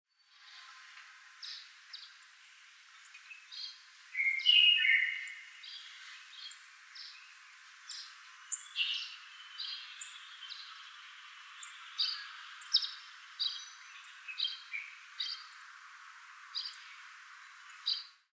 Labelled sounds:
Yellow-throated Bunting (Emberiza elegans)
- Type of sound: call
- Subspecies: elegans
- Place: Tianlin Community, Shanghai, China
- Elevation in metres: 10
- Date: 2021-05-09 08:30